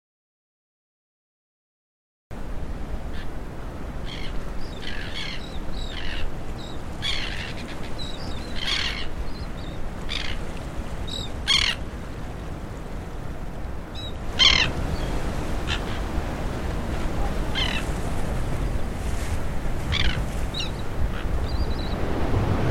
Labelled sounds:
Greater Crested Tern (Thalasseus bergii)
- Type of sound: flight call
- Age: adult
- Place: Mappila Bay, India
- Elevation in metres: 0
- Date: 2021-09-26 08:30